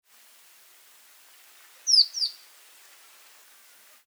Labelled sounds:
Mocking Cliff Chat (Thamnolaea cinnamomeiventris)
- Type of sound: flight call
- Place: Buliisa, Bulisa, Western Region, Uganda
- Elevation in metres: 900
- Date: 2015-03-10 14:49
- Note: See XC288576. Habitat: accacia savanna